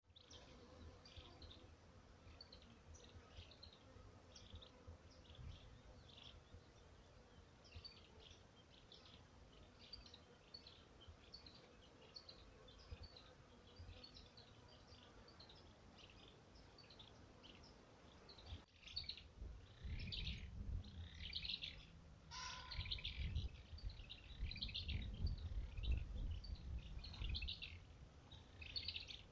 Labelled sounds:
Tawny-crowned Pygmy Tyrant (Euscarthmus meloryphus)
- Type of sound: song
- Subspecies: meloryphus
- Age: adult
- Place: Parque Nacional El Palmar, Colón, Entre Ríos, Argentina
- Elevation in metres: 30
- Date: 2018-11-18 06:30